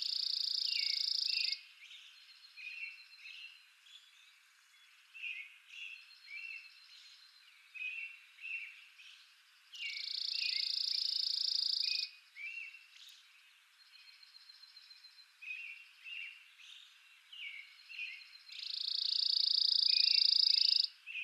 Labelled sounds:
Chipping Sparrow (Spizella passerina)
- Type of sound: song